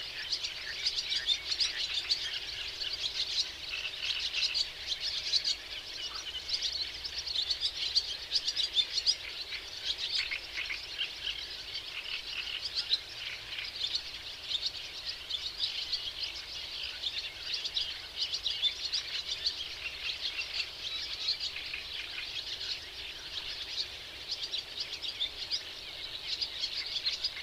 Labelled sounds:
Barn Swallow (Hirundo rustica)
- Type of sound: song